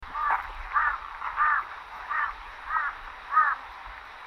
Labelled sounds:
Large-billed Crow (Corvus macrorhynchos)
- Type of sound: call
- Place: pangot uttarakhand, India
- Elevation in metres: 2200
- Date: 2016-04-08 11:30